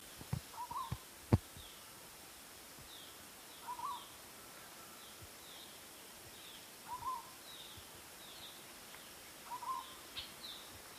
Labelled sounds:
Barred Dove (Geopelia maugeus)
- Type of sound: call
- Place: Saumlaki town, Yamdena, Tanimbar, Indonesia
- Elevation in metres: 100
- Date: 2001-08-05 08:00
- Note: Just 1 km from the edge of Saumlaki